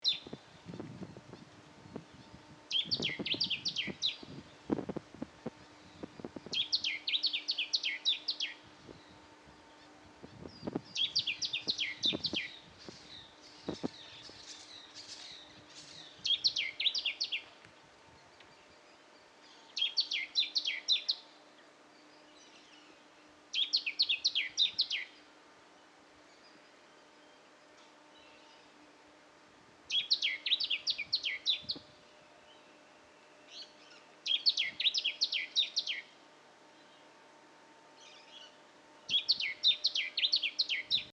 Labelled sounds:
Lemon-bellied Flyrobin (Microeca flavigaster)
- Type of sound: song
- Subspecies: flavigaster
- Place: Point Stuart, Un-Incorporated Area, Northern Territory, Australia
- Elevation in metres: 10
- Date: 2016-09-15 18:20
- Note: calling from perch about 15 feet up at edge of woodland